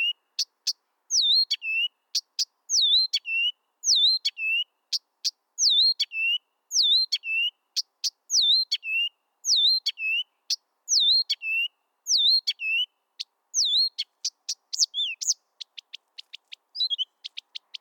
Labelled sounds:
Blyth's Reed Warbler (Acrocephalus dumetorum)
- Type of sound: song